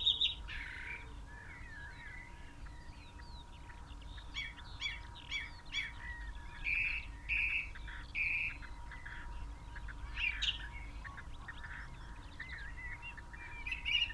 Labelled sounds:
Song Thrush (Turdus philomelos)
- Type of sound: song